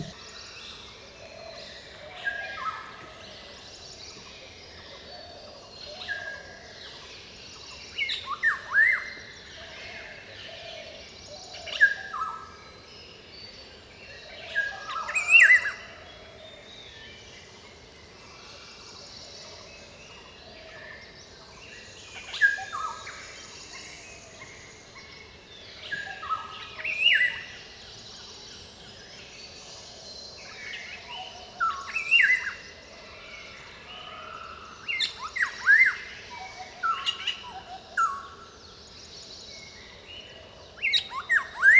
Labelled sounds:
Black-hooded Oriole (Oriolus xanthornus)
- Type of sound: call, song
- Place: Karwapani-Asarori Fireline, Dehradun, Uttarakhand, India
- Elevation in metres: 600
- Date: 2019-04-16 06:30